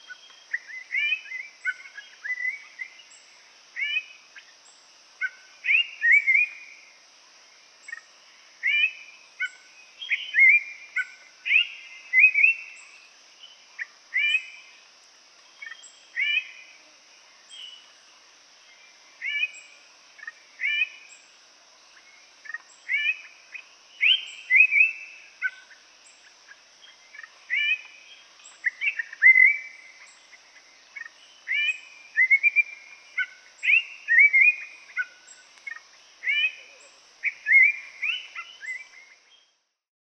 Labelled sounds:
Yellow-browed Bulbul (Acritillas indica)
- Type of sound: song